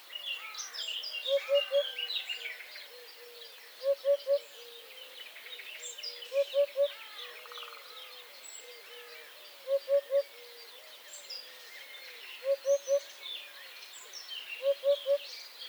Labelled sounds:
Eurasian Hoopoe (Upupa epops)